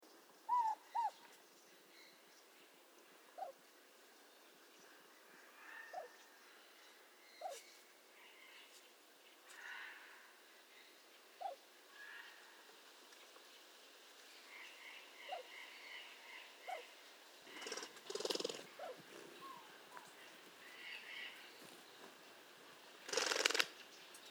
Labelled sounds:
Inca Dove (Columbina inca)
- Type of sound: call, song
- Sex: male
- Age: adult
- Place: Portal, Arizona, United States
- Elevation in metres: 1400
- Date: 2020-11-15 08:15
- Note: one song then some soft 'pup' calls (growl song) followed by wings of the departing bird; interior perch in shrubbery; interval shortened at 0:19 then brief more followed by loud audible wingbeats typical of this species; the macaws are not ours!